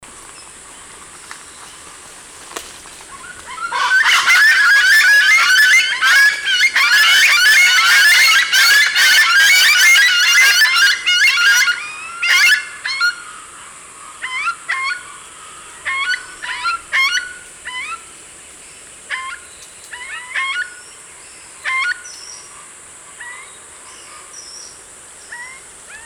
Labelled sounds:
Chestnut-winged Chachalaca (Ortalis garrula)
- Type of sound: alarm call
- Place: La Reserva, Hueso de Vaca, Santa Catalina, Bolívar, Colombia
- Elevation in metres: 20
- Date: 2019-06-04 14:09